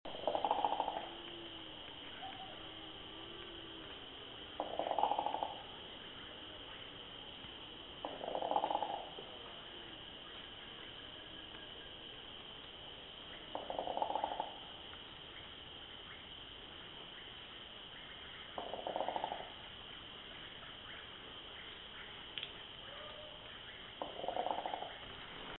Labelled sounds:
Green Ibis (Mesembrinibis cayennensis)
- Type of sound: call
- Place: Finca El Gomo/ Vd Samaritana - Piamonte, Cauca, Colombia
- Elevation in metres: 260
- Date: 2021-08-22 09:00